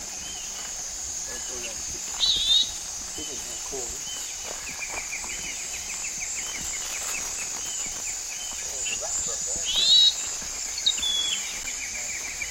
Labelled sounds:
Whitehead's Spiderhunter (Arachnothera juliae)
- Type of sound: call, song
- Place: Bakalalan, Sarawak, Borneo, Malaysia
- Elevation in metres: 1200
- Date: 2014-11-04 16:30